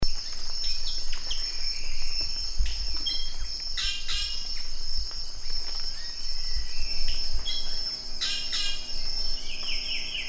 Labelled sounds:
Hair-crested Drongo (Dicrurus hottentottus)
- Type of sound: call
- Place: Pulau Batudaka, Togian Islands, nr Unauna, Indonesia
- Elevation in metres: 90
- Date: 2011-06-22 08:10